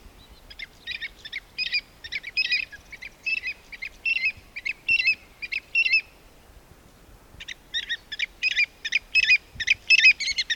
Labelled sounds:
Orange River Francolin (Scleroptila gutturalis)
- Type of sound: call